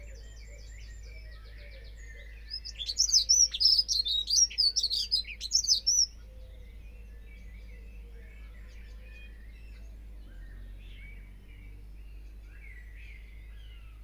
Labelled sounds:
Dunnock (Prunella modularis)
- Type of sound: song
- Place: Ryedale District (near Helperthorpe), North Yorkshire, England, United Kingdom
- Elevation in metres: 80
- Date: 2017-03-31 05:08